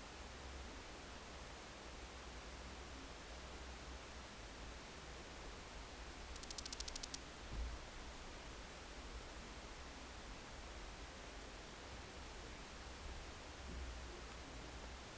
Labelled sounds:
Andros Bright Bush-cricket (Poecilimon klausgerhardi)
- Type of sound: calling song